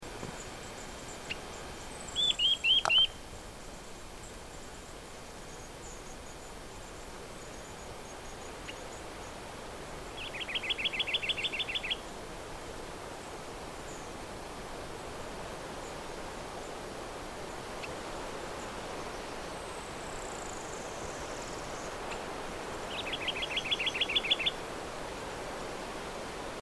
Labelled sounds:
White-browed Nuthatch (Sitta victoriae)
- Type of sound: song
- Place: Mount Victoria, Myanmar
- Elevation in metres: 2900
- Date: 2011-01-15 07:00